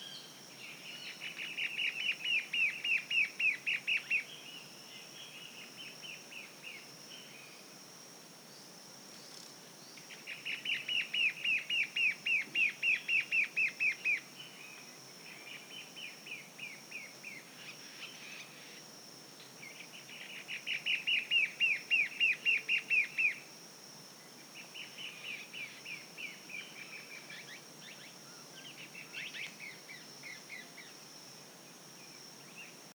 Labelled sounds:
Silvery-flanked Antwren (Myrmotherula luctuosa)